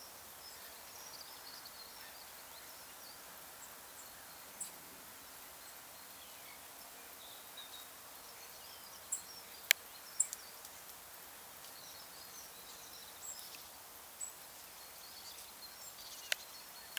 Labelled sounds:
Song Thrush (Turdus philomelos)